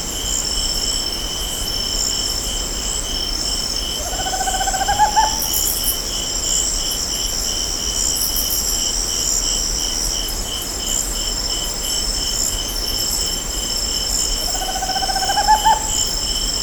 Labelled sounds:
Tropical Screech Owl (Megascops choliba)
- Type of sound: song